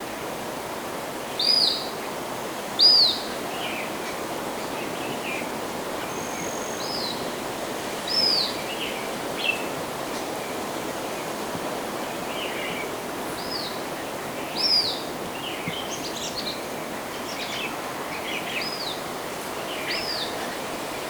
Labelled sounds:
Reunion Harrier (Circus maillardi)
- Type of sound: call
- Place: Saint-Philippe, Saint Pierre, France
- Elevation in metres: 30
- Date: 2014-11-05 09:30